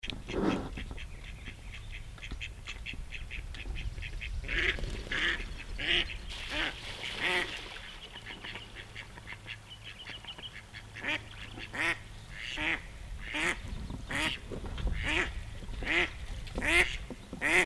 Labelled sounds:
Mallard (Anas platyrhynchos)
- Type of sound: alarm call, call
- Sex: female, male
- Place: Jonesborough, Washington County, Tennessee, United States
- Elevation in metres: 500
- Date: 2016-03-26 10:00
- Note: Taken from large recording. Edited on RavenLite 1.0 Software. There were two males trying to copulate with the female, and the resident male was trying to protect her. In pond near woods, fields and suburban areas. All birds were adults, and the female has a nest of nine eggs at the edge of the pond